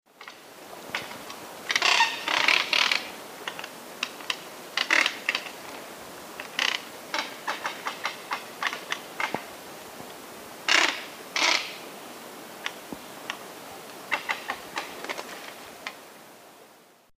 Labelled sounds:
Plate-billed Mountain Toucan (Andigena laminirostris)
- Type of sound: call
- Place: Pichincha: Tandayapa ridge 3 km SSW Tandayapa, Ecuador
- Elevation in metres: 2250